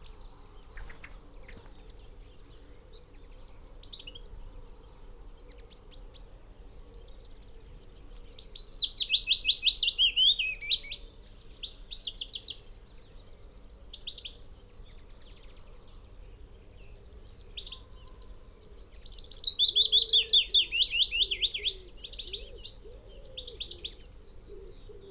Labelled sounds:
Willow Warbler (Phylloscopus trochilus)
- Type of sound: song